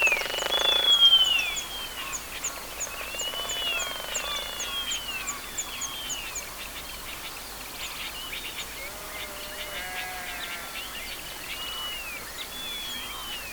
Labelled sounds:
Cape Clapper Lark (Mirafra apiata)